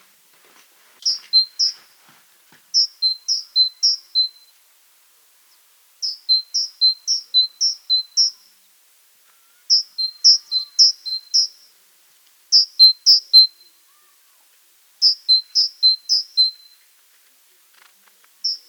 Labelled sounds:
Great Tit (Parus major)
- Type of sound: song
- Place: Straumsbukta SNI, Norway
- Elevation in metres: 10
- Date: 2021-02-07 12:00